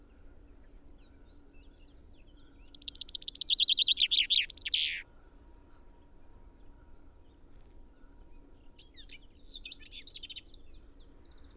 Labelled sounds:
Common Chaffinch (Fringilla coelebs)
- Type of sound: song
- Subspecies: coelebs
- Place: Ryedale District, (near Weaverthorpe), North Yorkshire, England, United Kingdom
- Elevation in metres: 110
- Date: 2019-04-24 07:28